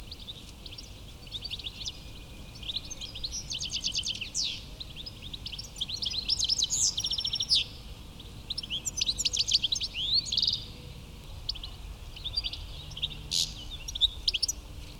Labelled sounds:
European Goldfinch (Carduelis carduelis)
- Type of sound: song
- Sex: male
- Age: adult
- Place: Arrondissement d'Orléans (near Chécy), Loiret, Centre-Val de Loire, France
- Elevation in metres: 110
- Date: 2022-05-01 09:00